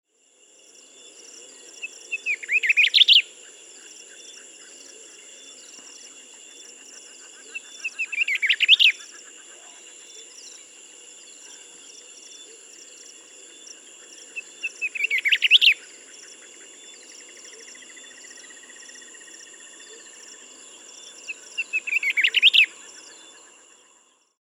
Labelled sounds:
Whistling Cisticola (Cisticola lateralis)
- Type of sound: song
- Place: Nsuta Forest, Ghana
- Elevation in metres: 60
- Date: 2017-11-06 17:02